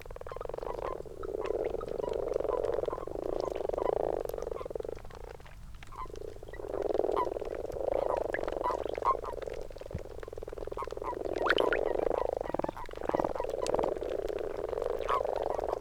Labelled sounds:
Common Frog (Rana temporaria)
- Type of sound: advertisement call